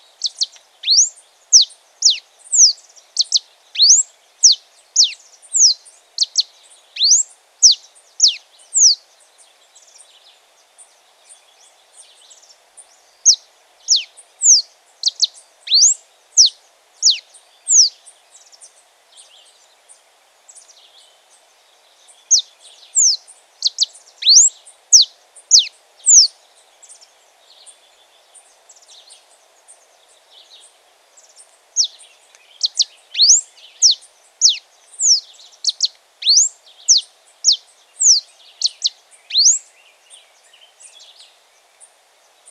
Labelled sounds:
Ringed Warbling Finch (Microspingus torquatus)